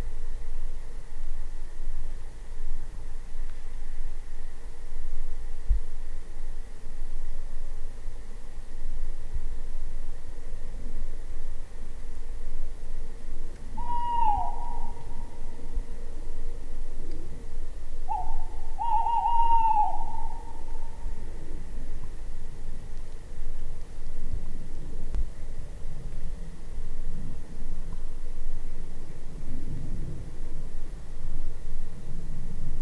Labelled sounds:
Tawny Owl (Strix aluco)
- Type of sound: song